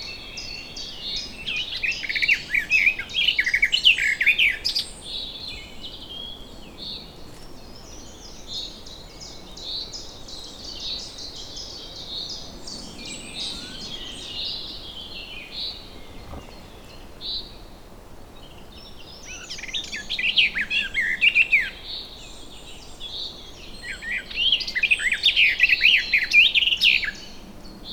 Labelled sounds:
Garden Warbler (Sylvia borin)
- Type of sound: song